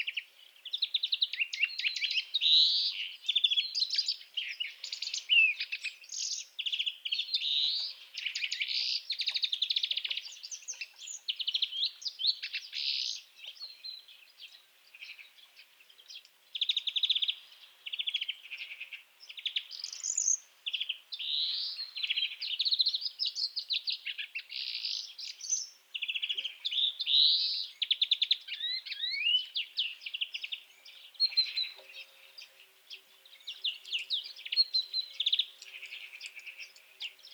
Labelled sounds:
European Greenfinch (Chloris chloris)
- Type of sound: song